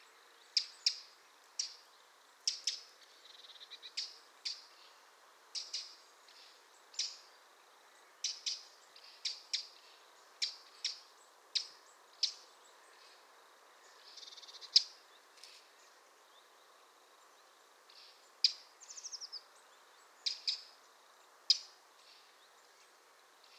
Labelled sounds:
Eurasian Wren (Troglodytes troglodytes)
- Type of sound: alarm call, call, monosyllabic calls
- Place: Rochefort-en-Yvelines, Yvelines, Île-de-France, France
- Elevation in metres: 110
- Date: 2020-08-08 06:00